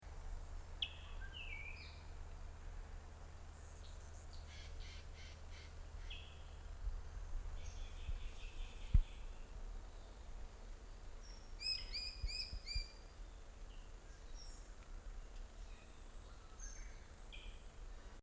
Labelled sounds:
Cryptic Honeyeater (Microptilotis imitatrix)
- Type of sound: call
- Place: Kingfisher Park, Julatten Atherton Tableland Qld, Australia
- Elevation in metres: 410
- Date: 2011-12-05 10:00